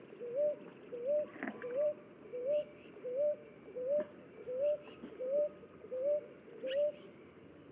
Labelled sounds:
Ruddy Ground Dove (Columbina talpacoti)
- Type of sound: song
- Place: Reinita Cielo Azul ProAves Reserve, Santander, Colombia
- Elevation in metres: 1400
- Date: 2016-12-25 10:30